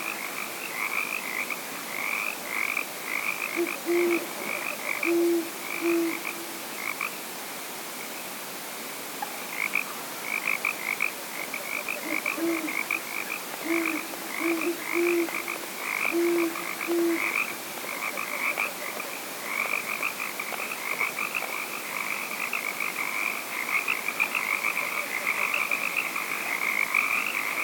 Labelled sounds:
Great Horned Owl (Bubo virginianus)
- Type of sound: song